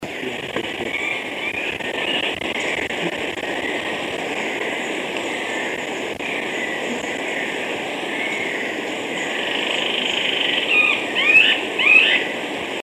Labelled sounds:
Cryptic Treehunter (Cichlocolaptes mazarbarnetti)
- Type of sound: song
- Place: Serra do Quengo, Usina Frei Caneca, Jaqueira, Pernambuco, Brazil
- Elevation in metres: 650
- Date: 2005-02-15 00:00